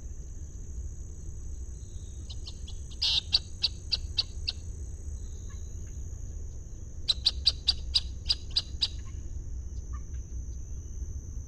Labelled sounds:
Northern Jacana (Jacana spinosa)
- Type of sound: call